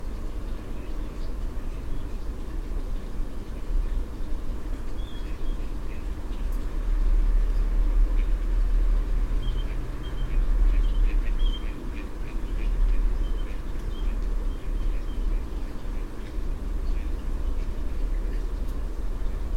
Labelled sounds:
Gadwall (Mareca strepera)
- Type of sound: nocturnal flight call
- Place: West Ealing, Greater London, England, United Kingdom
- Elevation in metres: 40
- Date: 2021-09-14 21:07